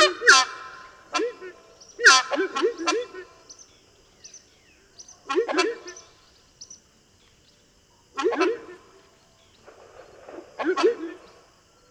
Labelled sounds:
Horned Screamer (Anhima cornuta)
- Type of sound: call